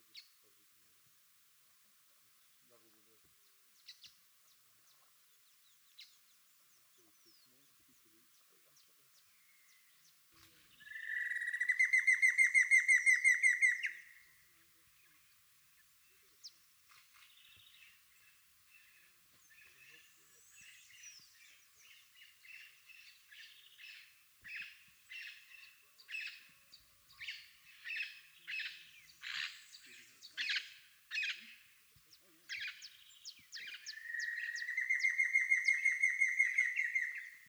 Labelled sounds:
Giant Antshrike (Batara cinerea)
- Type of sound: song